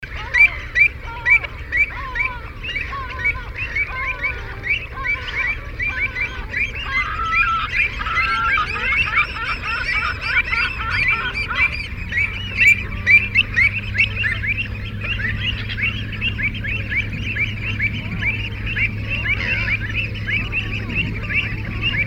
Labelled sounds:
Pied Avocet (Recurvirostra avosetta)
- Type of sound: alarm call, call
- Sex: female, male
- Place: Suffolk Coastal District (near Gedgrave), Suffolk, England, United Kingdom
- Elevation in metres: 0
- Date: 2000-04-23 08:30
- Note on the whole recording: Avocet soundscape RSPB Havergate Island Belpers Lagoon ... parabolic ... no filtering